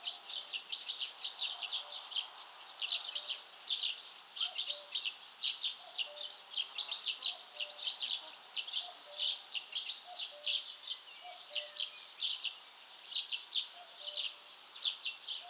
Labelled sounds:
Eurasian Tree Sparrow (Passer montanus)